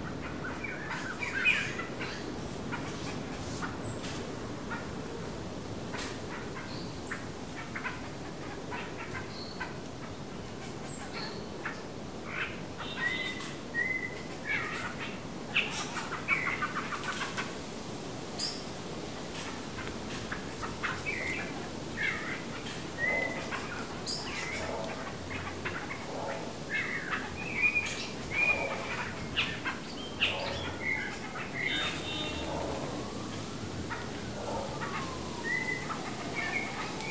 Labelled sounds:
Clay-colored Thrush (Turdus grayi)